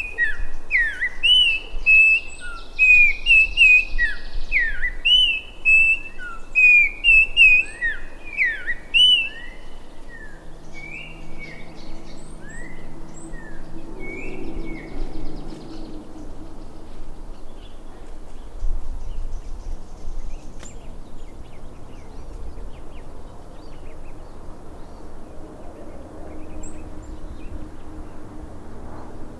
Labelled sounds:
Yellow-backed Oriole (Icterus chrysater)
- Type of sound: song